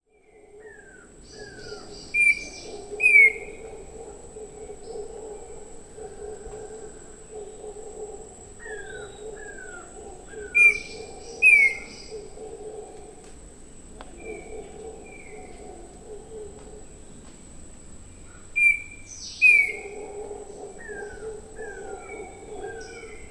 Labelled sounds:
Chestnut-backed Antbird (Poliocrania exsul)
- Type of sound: song
- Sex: male
- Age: adult
- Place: Puerto Vargas Trail, Cahuita National Park, Limón, Costa Rica
- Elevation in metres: 20
- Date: 2021-10-14 09:29
- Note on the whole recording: Male singing while foraging on and near the ground in swampy forest. Female nearby